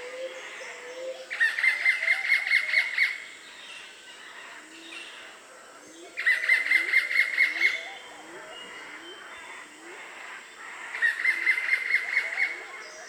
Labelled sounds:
Buff-breasted Paradise Kingfisher (Tanysiptera sylvia)
- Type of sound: call